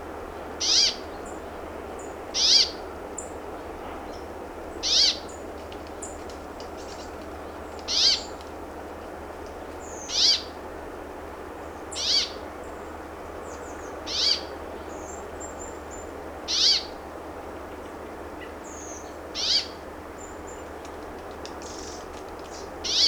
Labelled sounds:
Brambling (Fringilla montifringilla)
- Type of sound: call
- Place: Armorique Natural Regional Park (near Ouessant), Finistère, Bretagne, France
- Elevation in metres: 30
- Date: 2021-11-11 08:00